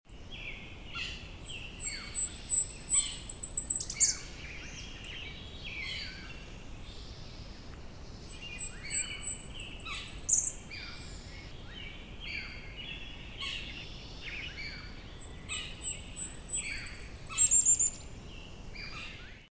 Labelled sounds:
Golden-crowned Kinglet (Regulus satrapa)
- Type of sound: song
- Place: Cougar Mountain, King Co., WA, United States
- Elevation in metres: 411
- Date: 2009-07-08 8:15